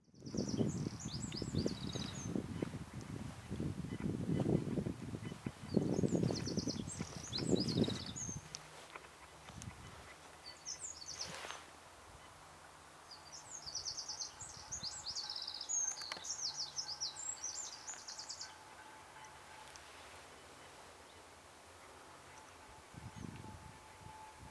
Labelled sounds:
Eurasian Wren (Troglodytes troglodytes)
- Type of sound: song
- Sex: male
- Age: adult
- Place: Djebel Ouahch, Constantine, Wilaya de Constantine, Algeria
- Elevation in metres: 950
- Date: 2023-02-02 11:39
- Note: I don't seen the bird